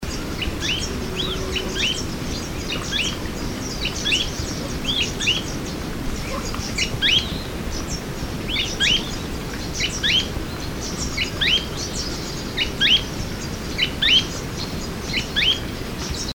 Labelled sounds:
Azara's Spinetail (Synallaxis azarae)
- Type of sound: song
- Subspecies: ochracea
- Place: Loja: Celica mts.: w-slope between Celica and Guachanamá, Ecuador
- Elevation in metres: 2450
- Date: 1991-04-13 07:10